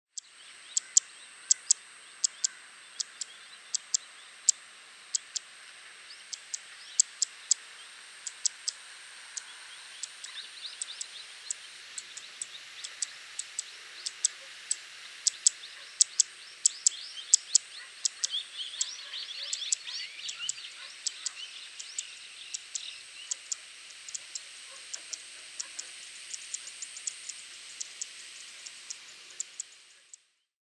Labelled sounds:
Zitting Cisticola (Cisticola juncidis)
- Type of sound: song
- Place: Ishigaki-jima, central region, Japan
- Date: 2015-05-26 13:30